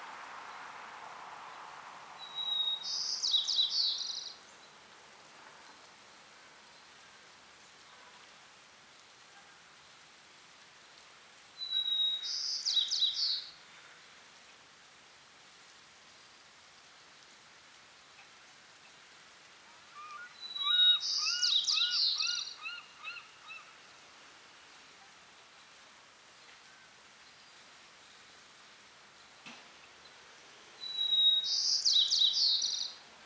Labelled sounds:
White-crowned Sparrow (Zonotrichia leucophrys)
- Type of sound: song
- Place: Greater Vancouver A (near Vancouver), Metro Vancouver, British Columbia, Canada
- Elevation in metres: 0
- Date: 2022-07-11 06:45